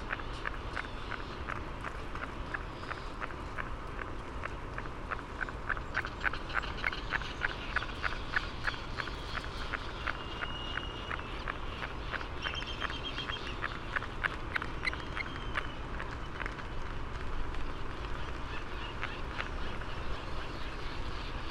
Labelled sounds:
White Tern (Gygis alba)
- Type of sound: call
- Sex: female, male
- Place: Sand Island Midway Atoll, United States
- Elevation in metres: 10
- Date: 2012-03-18 05:53
- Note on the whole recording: White tern soundscape ... parabolic ... very windy